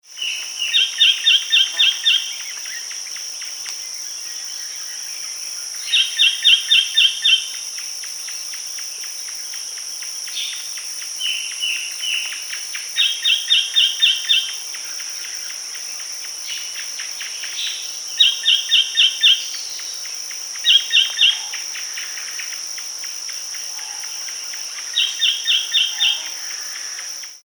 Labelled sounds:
Long-billed Forest Warbler (Artisornis moreaui)
- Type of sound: song
- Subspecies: sousae
- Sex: male
- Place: Mount Sanga, Niassa, Mozambique
- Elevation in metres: 1700
- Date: 2016-11-18 10:50